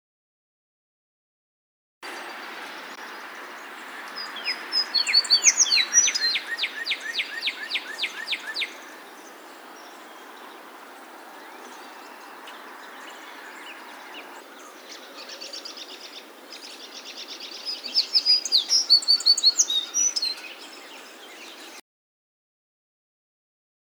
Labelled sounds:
American Tree Sparrow (Spizelloides arborea)
- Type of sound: song
- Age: adult
- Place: Harmony (near Ashville), Chautauqua County, New York, United States
- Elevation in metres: 440
- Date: 2023-04-08 08:00
- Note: Habitat: Old RR right-of-way through Shrub Swamp with scattered forest patches. 25° F Clear, Wind 1 on the Beaufort Scale. High Pass Filter Used at 250 hZ, Normalized to -3dB. Background Species: Northern Cardinal, American Robin